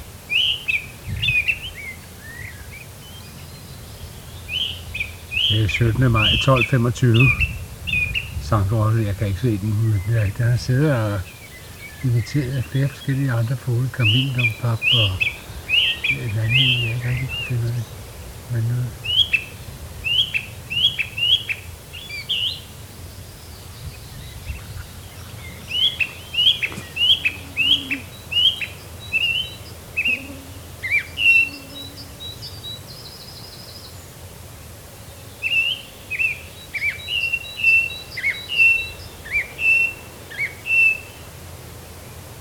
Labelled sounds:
Song Thrush (Turdus philomelos)
- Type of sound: song